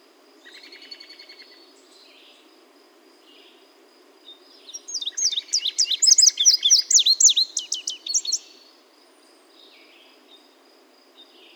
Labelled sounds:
Indigo Bunting (Passerina cyanea)
- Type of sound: song